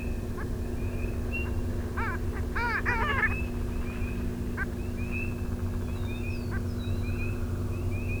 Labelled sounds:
Long-tailed Duck (Clangula hyemalis)
- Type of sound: nocturnal flight call
- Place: Township Of Cavan Monaghan (near Millbrook), Peterborough County, Ontario, Canada
- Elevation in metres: 260
- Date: 2023-05-15 20:00